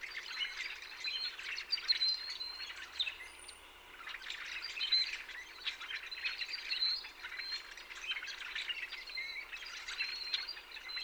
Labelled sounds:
Rusty Blackbird (Euphagus carolinus)
- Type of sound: song